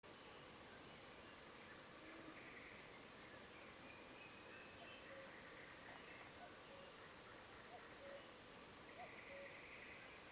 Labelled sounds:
Common Noctule (Nyctalus noctula)
- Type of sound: echolocation
- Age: adult
- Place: Yamanchurino, Yalchiksky District, Chuvashia Republic, Russian Federation
- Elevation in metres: 100
- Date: 2023-05-25 21:00